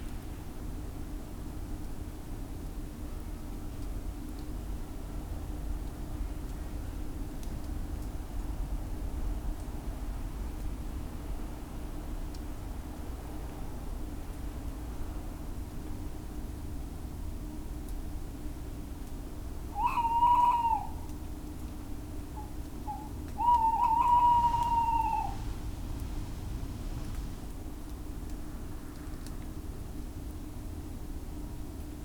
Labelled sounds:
Tawny Owl (Strix aluco)
- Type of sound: call